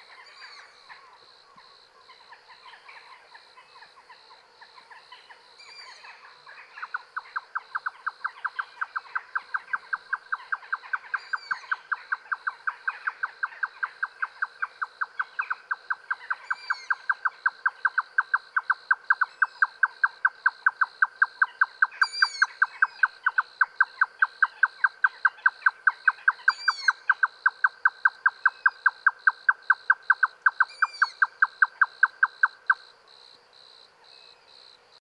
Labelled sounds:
Red-necked Nightjar (Caprimulgus ruficollis)
- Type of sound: song